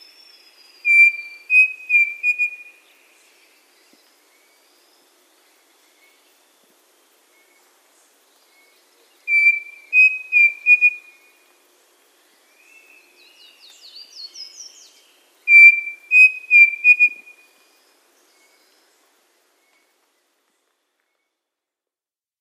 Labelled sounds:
Pavonine Cuckoo (Dromococcyx pavoninus)
- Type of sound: song